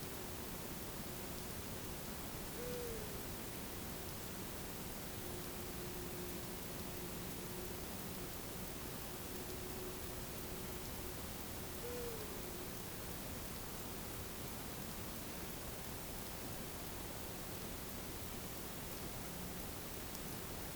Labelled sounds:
Long-eared Owl (Asio otus)
- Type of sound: song